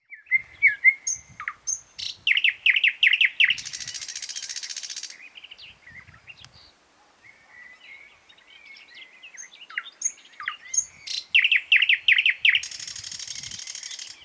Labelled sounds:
Thrush Nightingale (Luscinia luscinia)
- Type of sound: song
- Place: Kalmar, Kalmar län, Sweden
- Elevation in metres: 0
- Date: 2018-05-08 19:00